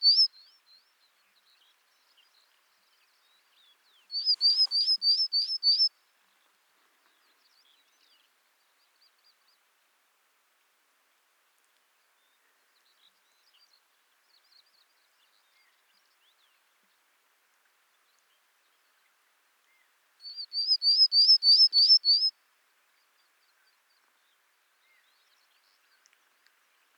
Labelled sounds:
Rosy Pipit (Anthus roseatus)
- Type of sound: song